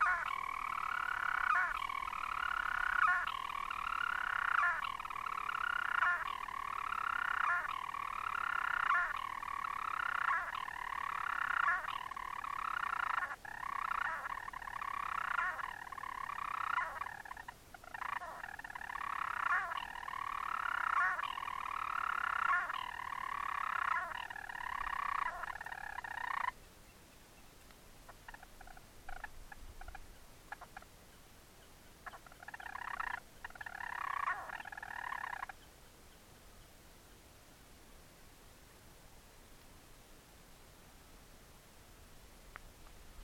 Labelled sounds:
European Storm Petrel (Hydrobates pelagicus)
- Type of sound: song